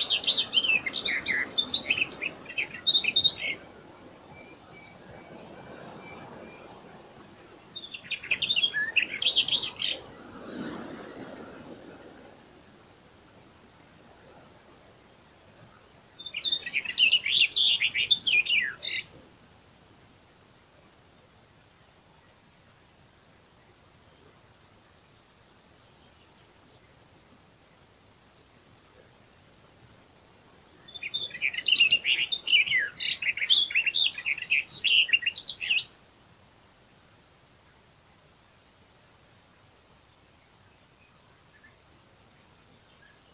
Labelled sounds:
Barred Warbler (Curruca nisoria)
- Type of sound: song